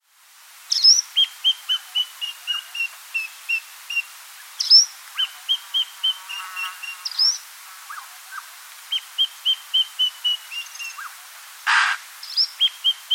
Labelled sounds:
White-browed Scrub Robin (Cercotrichas leucophrys)
- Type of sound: song
- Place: Kap River Nature Reserve, Western District, Eastern Cape, South Africa
- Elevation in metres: 90
- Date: 2019-04-13 07:15
- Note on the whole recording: Singing from the top of a shrub